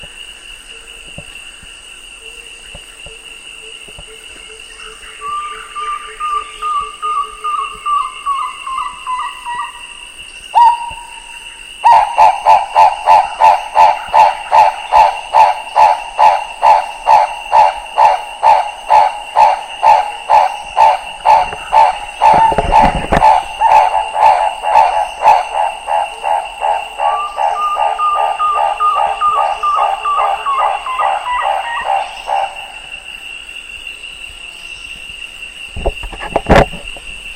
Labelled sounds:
Red-billed Dwarf Hornbill (Lophoceros camurus)
- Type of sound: call
- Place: Kakum National Park, Ghana
- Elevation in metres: 170
- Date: 2013-09-11 11:05
- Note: Yellow-billed Turaco dominates middle part of recording